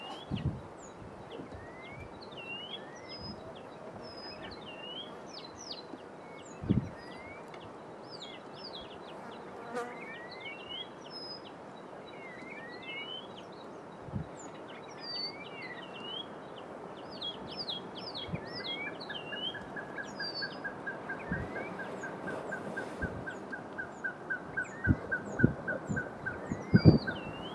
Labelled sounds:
Golden-breasted Bunting (Emberiza flaviventris)
- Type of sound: song
- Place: Cradock, Stormberg District, Eastern Cape, South Africa
- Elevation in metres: 1100
- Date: 2017-01-28 15:00
- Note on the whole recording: Two birds seen chasing each other but others heard making the whistling sound from a thick Acacia Karoo tree in a national park in the Karoo in summer